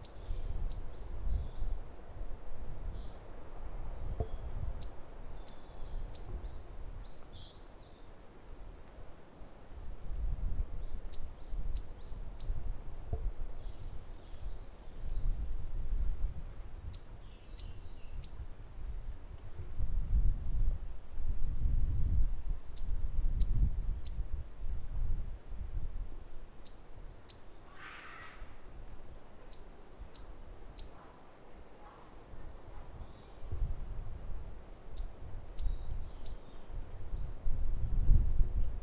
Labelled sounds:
Coal Tit (Periparus ater)
- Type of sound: song